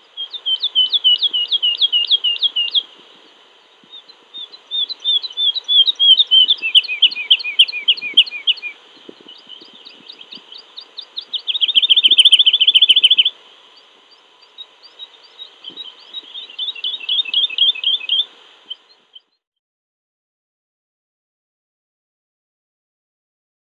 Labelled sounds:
Woodlark (Lullula arborea)
- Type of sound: song